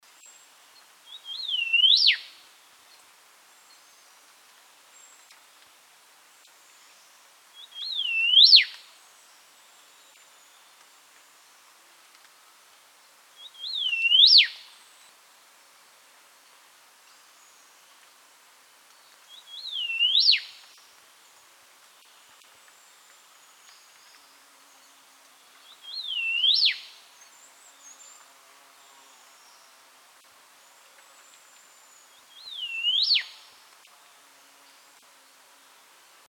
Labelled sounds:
Sunda Bush Warbler (Horornis vulcanius)
- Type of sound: song
- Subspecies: vulcanius
- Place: Mt Ijen access road, Kabupaten Banyuwangi, Jawa Timur, Indonesia
- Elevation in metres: 1500
- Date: 2019-02-21 07:12